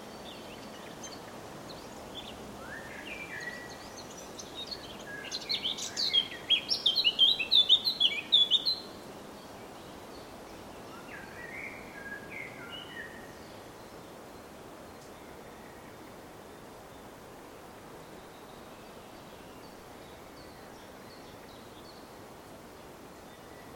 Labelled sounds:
Eurasian Blackcap (Sylvia atricapilla)